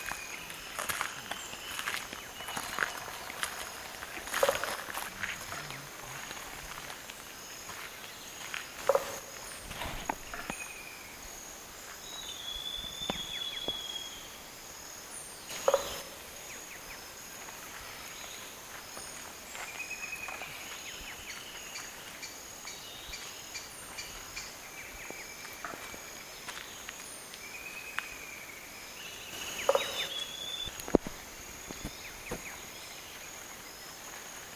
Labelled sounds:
Red-necked Woodpecker (Campephilus rubricollis)
- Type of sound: drumming
- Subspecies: rubricollis
- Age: adult
- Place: Surama, Upper Takutu-Upper Essequibo, Guyana
- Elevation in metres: 70
- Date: 2020-01-26 08:00
- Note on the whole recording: Distinctive double-drumming from single individual, recorded 3 or 4 kilometers from Surama village close to main road